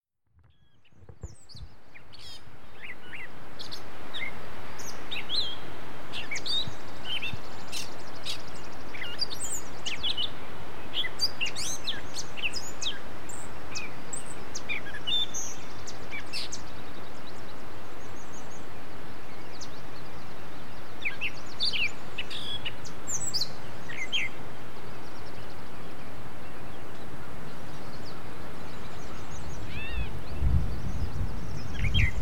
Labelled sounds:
Grey Catbird (Dumetella carolinensis)
- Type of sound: song
- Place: French Village Savage Harbopur corner, Canada
- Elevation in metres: 10
- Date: 2020-05-29 05:50